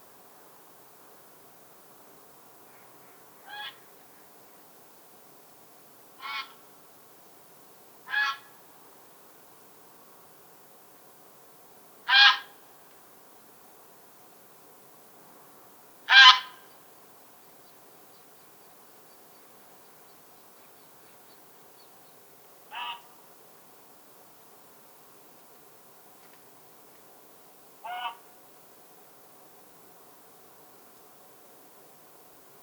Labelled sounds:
Greylag Goose (Anser anser)
- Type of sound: flight call, nocturnal flight call
- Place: Arnhem, Arnhem, Gelderland, Netherlands
- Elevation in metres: 10
- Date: 2019-10-14 02:25